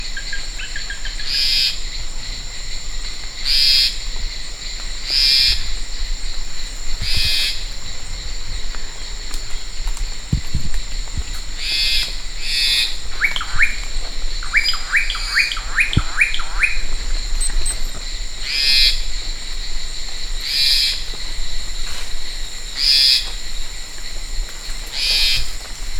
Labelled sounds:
Shining Flycatcher (Myiagra alecto)
- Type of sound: call
- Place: Manus Island, Papua New Guinea
- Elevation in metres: 150
- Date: 2009-03-17 09:30